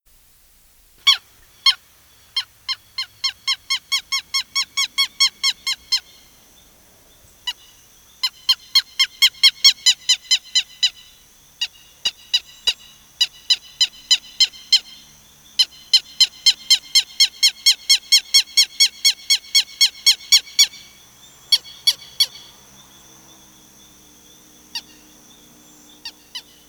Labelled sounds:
Southern Lapwing (Vanellus chilensis)
- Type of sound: alarm call
- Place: Parque Regional Barbas-Bremen, Filandia, Quindio, Colombia
- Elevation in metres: 1800
- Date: 2008-06-11 09:30